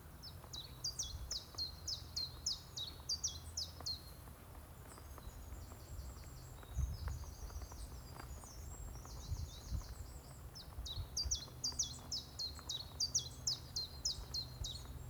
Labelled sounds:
Common Chiffchaff (Phylloscopus collybita)
- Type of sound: song, variant song
- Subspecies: collybita
- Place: West Oxfordshire District, Oxfordshire, England, United Kingdom
- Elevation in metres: 110
- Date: 2024-04-16 14:30